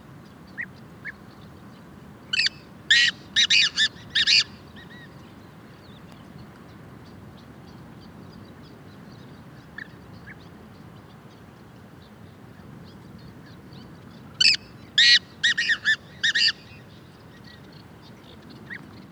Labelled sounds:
Black Francolin (Francolinus francolinus)
- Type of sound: song